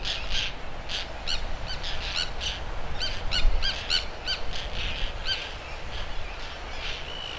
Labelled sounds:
Roseate Tern (Sterna dougallii)
- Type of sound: alarm call
- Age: adult
- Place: Arrondissement de Quimper (near Fouesnant), Finistere, Brittany, France
- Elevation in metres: 0
- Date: 2023-04-26 11:18